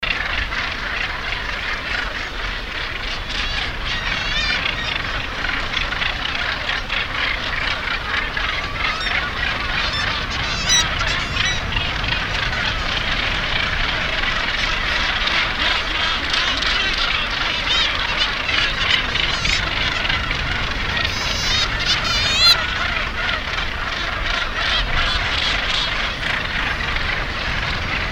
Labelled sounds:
Northern Gannet (Morus bassanus)
- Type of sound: call, flight call
- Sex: female, male
- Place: United Kingdom Bempton, East Riding of Yorkshire, England, United Kingdom
- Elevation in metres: 40
- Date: 2011-04-09 06:30